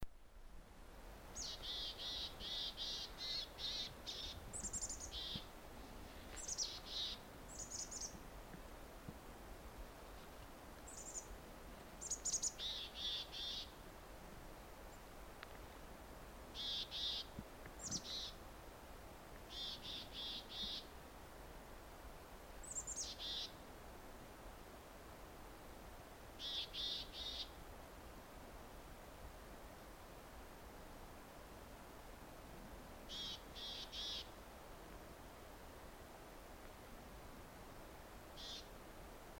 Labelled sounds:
Mountain Chickadee (Poecile gambeli)
- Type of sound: call
- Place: Little Belt Mountains, Dry Wolf Creek area, Judith Basin County, Montana, United States
- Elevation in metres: 1700
- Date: 2016-03-18 15:07